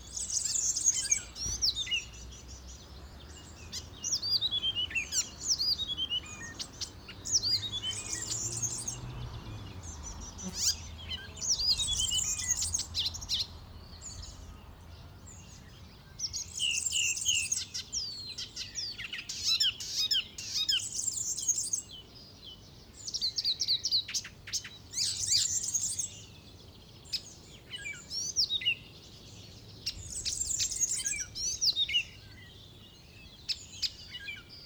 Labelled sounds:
Icterine Warbler (Hippolais icterina)
- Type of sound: song